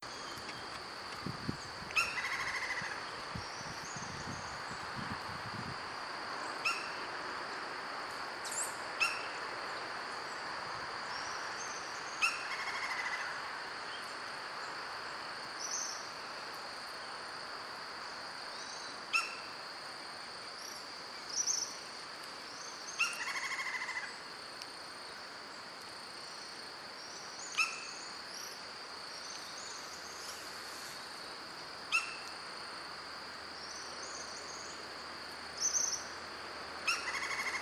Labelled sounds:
Lineated Woodpecker (Dryocopus lineatus)
- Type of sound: song
- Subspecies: erythrops
- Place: Fraiburgo, Santa Catarina, Brazil
- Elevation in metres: 1000
- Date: 2017-03-20 08:00